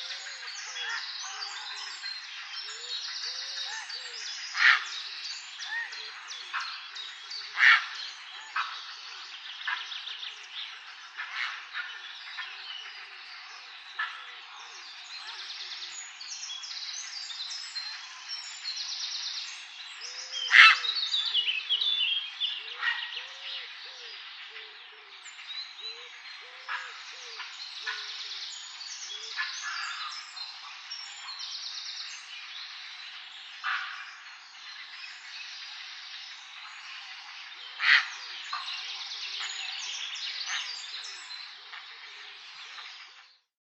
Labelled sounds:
Grey Heron (Ardea cinerea)
- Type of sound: call